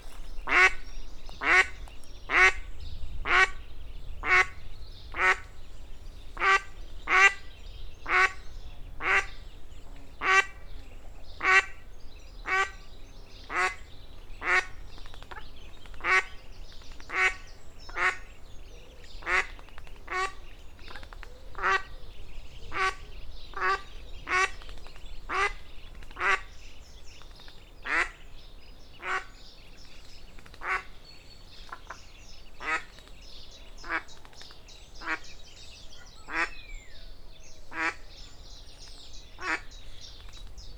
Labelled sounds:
Gadwall (Mareca strepera)
- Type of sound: alarm call
- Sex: female
- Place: Carn Friars, St Mary's, Isles of Scilly, England, United Kingdom
- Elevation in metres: 10
- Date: 2016-05-29 11:53
- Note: Female with five ducklings on tiny pool; obviously anxious by presence of landowner. Recording entirely unedited (ME66 + FR-2LE)